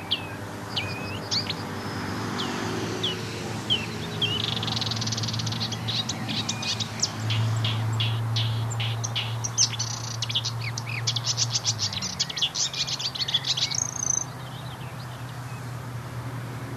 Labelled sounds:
Marsh Warbler (Acrocephalus palustris)
- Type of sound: song